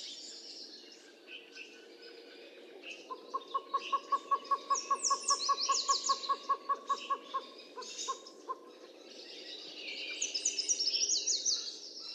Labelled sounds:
Greater Roadrunner (Geococcyx californianus)
- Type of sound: female song